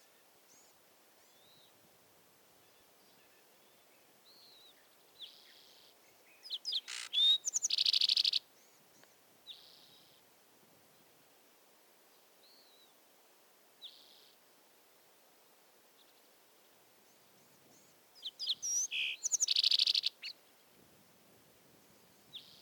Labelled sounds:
Lark Sparrow (Chondestes grammacus)
- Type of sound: song